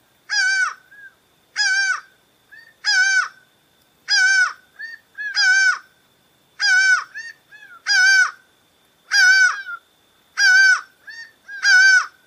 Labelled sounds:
Laughing Falcon (Herpetotheres cachinnans)
- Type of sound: song
- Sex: female, male
- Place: Santa Rita do Novo Destino, Goiás, Chácara Jayrson, Brazil
- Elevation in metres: 500
- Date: 2018-12-27 9:51